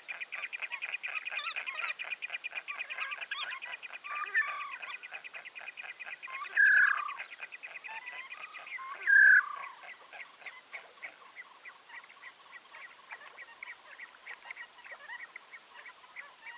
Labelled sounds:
Hooded Grebe (Podiceps gallardoi)